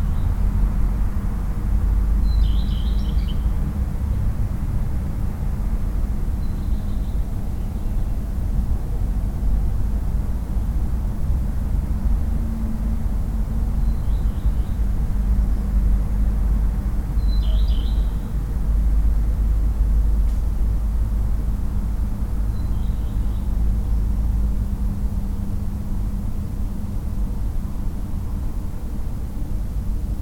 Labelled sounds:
Common Redstart (Phoenicurus phoenicurus)
- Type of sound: song